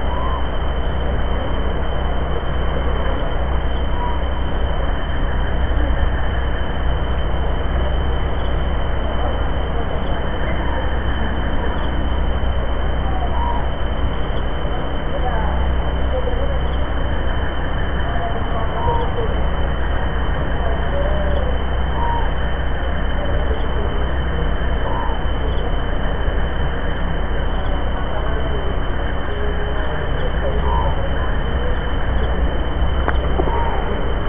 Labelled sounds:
Andaman Hawk-Owl (Ninox affinis)
- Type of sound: song